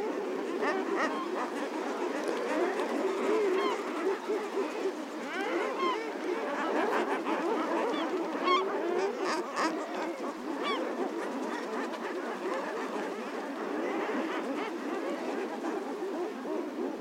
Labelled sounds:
Common Murre (Uria aalge)
- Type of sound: call